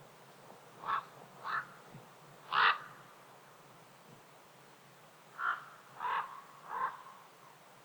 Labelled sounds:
Northern Raven (Corvus corax)
- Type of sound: call
- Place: Driebergen-Rijsenburg, Utrechtse Heuvelrug, Utrecht, Netherlands
- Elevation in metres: 10
- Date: 2014-02-08 16:31